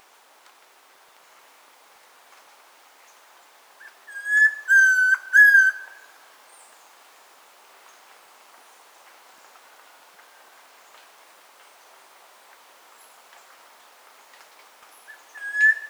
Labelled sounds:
Chestnut-crowned Antpitta (Grallaria ruficapilla)
- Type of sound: song
- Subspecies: perijana
- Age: adult
- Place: Below Mashiramo, Cesar, Colombia
- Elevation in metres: 2300
- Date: 2022-11-13 06:54